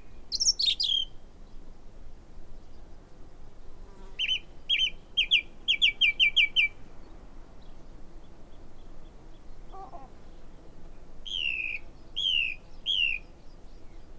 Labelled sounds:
Song Thrush (Turdus philomelos)
- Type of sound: song